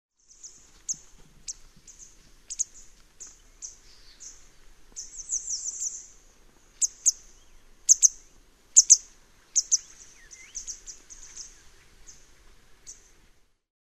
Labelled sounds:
Grey Wagtail (Motacilla cinerea)
- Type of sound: call, flight call
- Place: Khasur, Dhofar Governorate, Oman
- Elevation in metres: 260
- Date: 2023-01-25 17:00